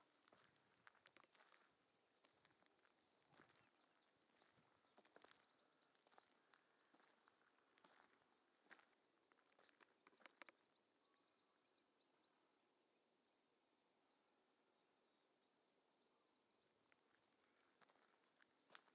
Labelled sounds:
Yellowhammer (Emberiza citrinella)
- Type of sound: song